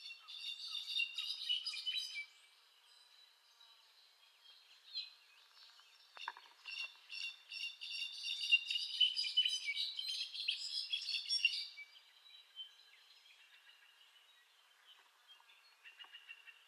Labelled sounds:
Brown-backed Solitaire (Myadestes occidentalis)
- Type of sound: song